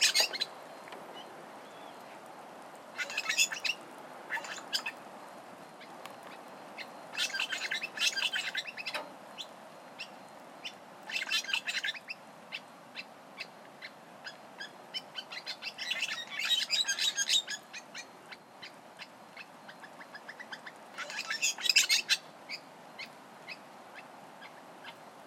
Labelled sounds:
Gurney's Sugarbird (Promerops gurneyi)
- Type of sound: call